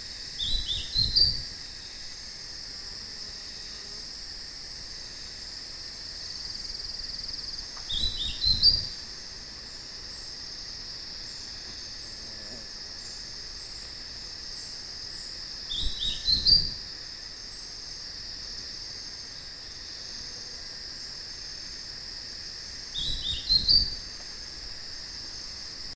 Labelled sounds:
Citrine Canary-flycatcher (Culicicapa helianthea)
- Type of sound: song